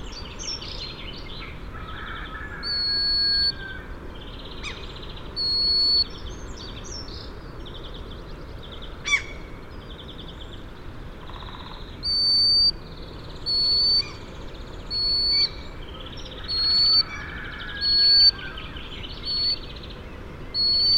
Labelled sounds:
Common Sandpiper (Actitis hypoleucos)